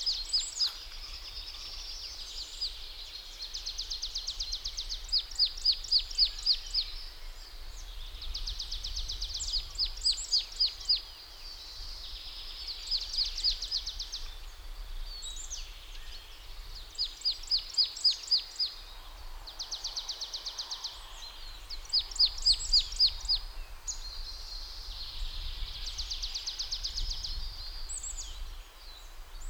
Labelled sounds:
Marsh Tit (Poecile palustris)